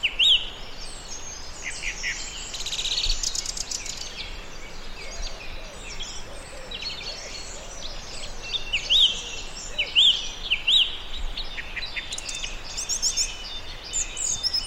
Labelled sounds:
Song Thrush (Turdus philomelos)
- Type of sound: song